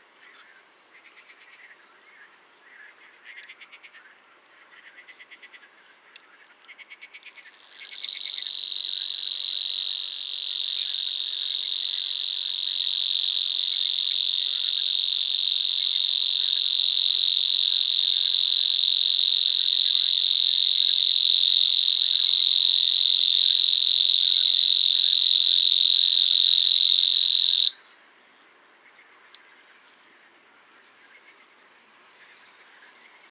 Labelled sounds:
Savi's Warbler (Locustella luscinioides)
- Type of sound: song